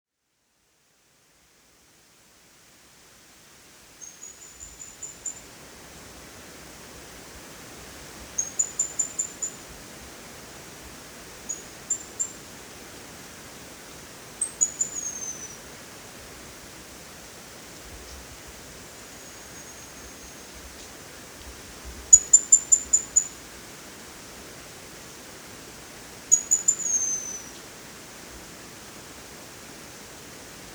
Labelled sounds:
Green-and-black Fruiteater (Pipreola riefferii)
- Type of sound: song
- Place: Pico Humbolt trail, Parque Nacional Sierra Nevada, Merida, Venezuela
- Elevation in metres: 2700